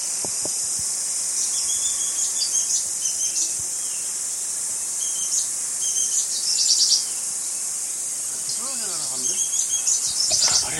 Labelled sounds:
Grey-breasted Prinia (Prinia hodgsonii)
- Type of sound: song
- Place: Kalavande, Chiplun, India
- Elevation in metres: 130
- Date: 2011-05-01 10:07